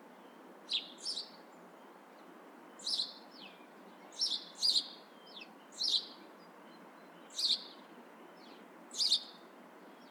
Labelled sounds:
House Sparrow (Passer domesticus)
- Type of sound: call